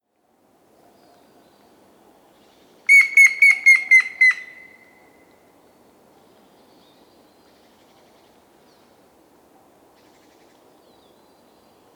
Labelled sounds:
Grey-headed Woodpecker (Picus canus)
- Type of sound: song
- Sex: male
- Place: ROD Browarnik (near Tychy), Tychy, śląskie, Poland
- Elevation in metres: 260
- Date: 2021-02-21 10:12
- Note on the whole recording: The same bird as XC623112. Mixed forest, ME 66, ZOOM H5